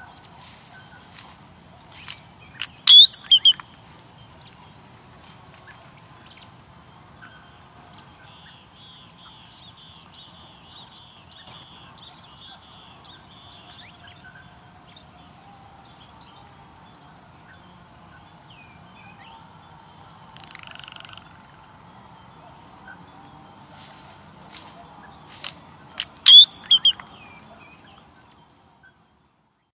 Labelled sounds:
Giant Cowbird (Molothrus oryzivorus)
- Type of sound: song